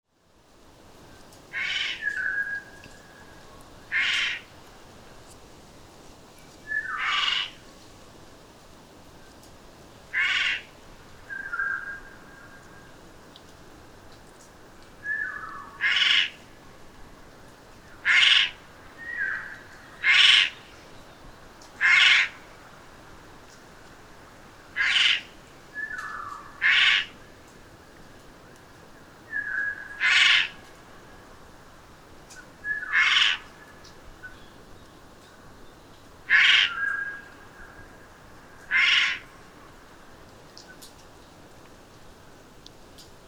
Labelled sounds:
Black-headed Jay (Garrulus lanceolatus)
- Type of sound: call
- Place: Cloud's End, Uttarakhand, India
- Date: 2019-04-18 5:54